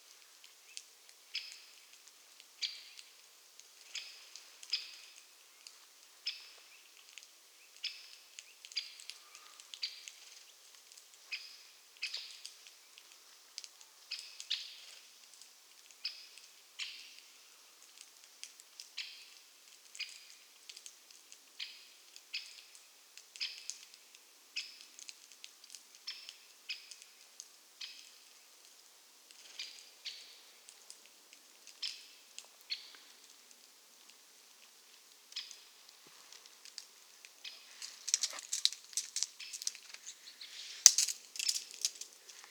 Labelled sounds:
Red Crossbill (Loxia curvirostra)